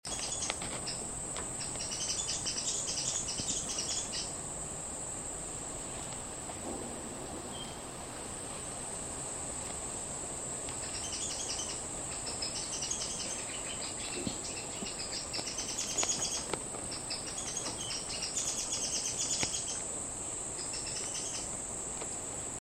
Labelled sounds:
Dusky Myzomela (Myzomela obscura)
- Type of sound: call
- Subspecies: harterti
- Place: Cassowary House, Kuranda, Queensland, Australia
- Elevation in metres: 360
- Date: 2014-03-16 16:30
- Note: The typical scolding call here in Queensland, there were two birds having a bit of a dispute here so quite loud calls